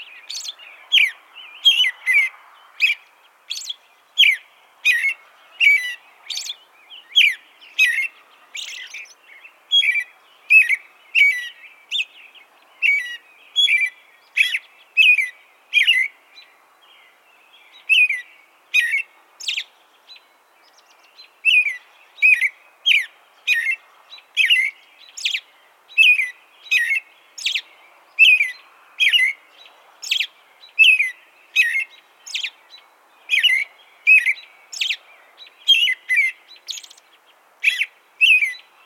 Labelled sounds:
American Robin (Turdus migratorius)
- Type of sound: song